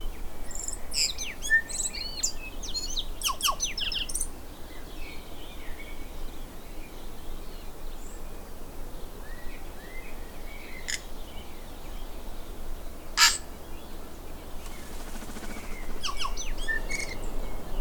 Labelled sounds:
Tui (Prosthemadera novaeseelandiae)
- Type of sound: song
- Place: Paraparaumu, Kapiti Coast District, Wellington, New Zealand
- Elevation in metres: 10
- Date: 2011-12-10 07:00